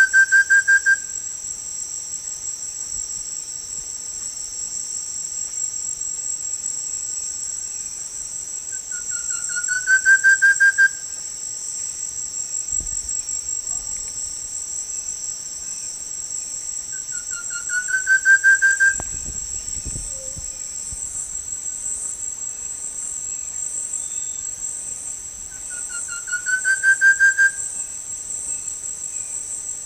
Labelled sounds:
Thicket Antpitta (Hylopezus dives)
- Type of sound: song